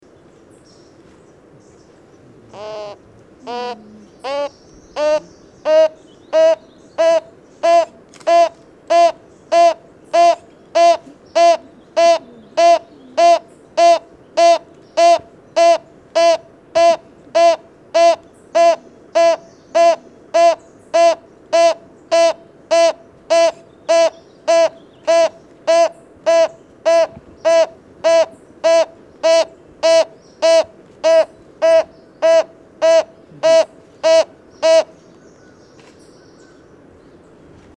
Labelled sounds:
Toucan Barbet (Semnornis ramphastinus)
- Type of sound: song
- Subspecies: ramphastinus
- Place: Paz de las Aves, Pichincha, Ecuador
- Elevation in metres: 250
- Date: 2010-08-16 09:30
- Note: song from a single bird, unlike the usual duets of this species